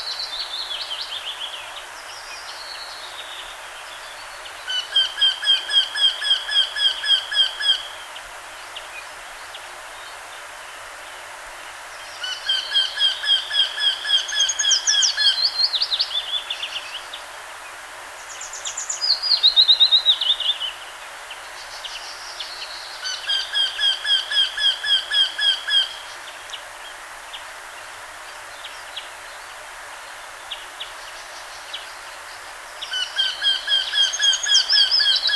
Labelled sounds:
Eurasian Wryneck (Jynx torquilla)
- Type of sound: song